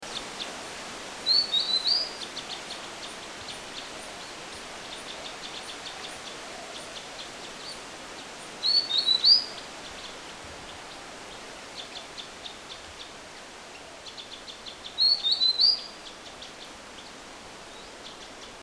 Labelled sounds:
Grey-headed Canary-flycatcher (Culicicapa ceylonensis)
- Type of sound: song
- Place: Andong Bor Community Forest, Oddar Meanchey Province, Cambodia
- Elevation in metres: 65
- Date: 2010-11-08 10:00